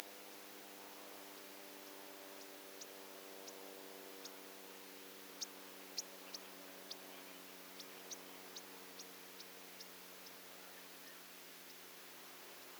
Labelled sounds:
Yellow-crowned Bishop (Euplectes afer)
- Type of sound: flight call
- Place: Zandvliet, Antwerpen, Belgium
- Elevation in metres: 10
- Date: 2019-09-15 10:00
- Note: Local bird, flew by twice during our migration count. Escape